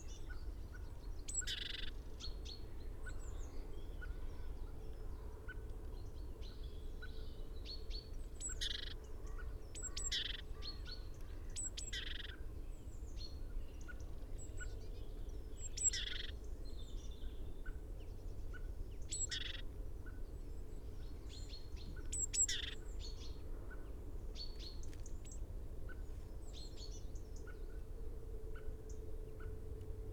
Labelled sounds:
Eurasian Blue Tit (Cyanistes caeruleus)
- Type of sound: call